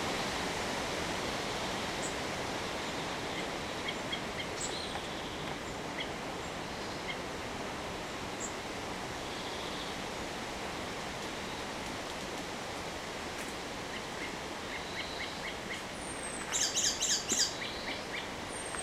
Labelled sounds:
Icterine Warbler (Hippolais icterina)